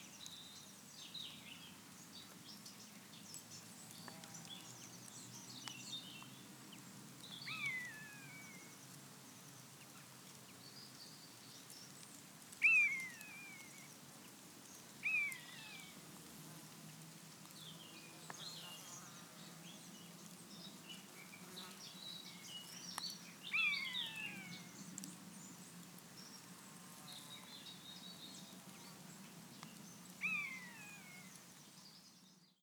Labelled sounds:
Common Buzzard (Buteo buteo)
- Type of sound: flight call